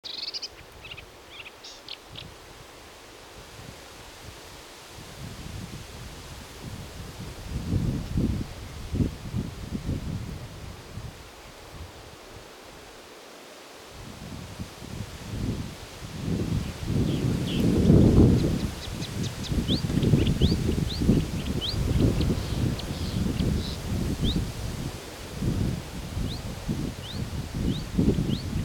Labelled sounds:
Marsh Warbler (Acrocephalus palustris)
- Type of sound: song
- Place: Strängnäs Municipality, Södermanlands län, Sweden
- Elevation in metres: 10
- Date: 2020-06-11 18:25